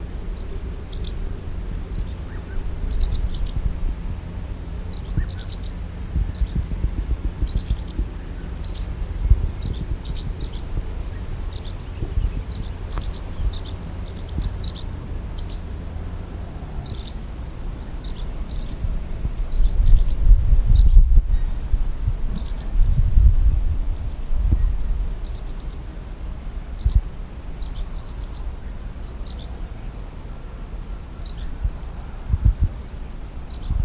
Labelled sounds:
Grey-throated Martin (Riparia chinensis)
- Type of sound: flight call
- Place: 田寮洋, New Taipei City, Taiwan
- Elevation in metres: 10
- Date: 2023-04-08 07:26